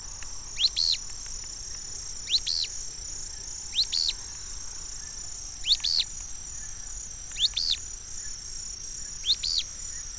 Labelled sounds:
Pale-breasted Spinetail (Synallaxis albescens)
- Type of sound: song
- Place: Serra da Canastra, Minas Gerais, Brazil
- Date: 2004-08-02 16:30
- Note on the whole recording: ID certainty 100%. (Archiv. tape 329 side B track 10 seq. A)